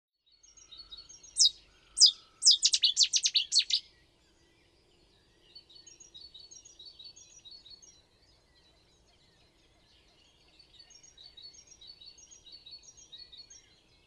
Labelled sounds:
Cetti's Warbler (Cettia cetti)
- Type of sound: song
- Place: Willebroek, Antwerpen, Vlaanderen, Belgium
- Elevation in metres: 0
- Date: 2021-04-28 06:00